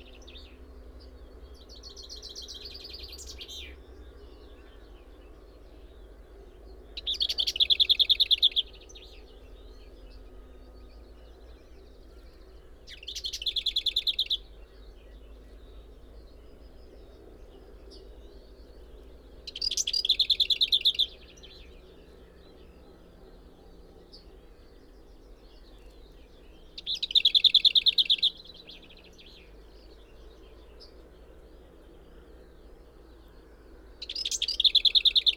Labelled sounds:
Lesser Whitethroat (Curruca curruca)
- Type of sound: song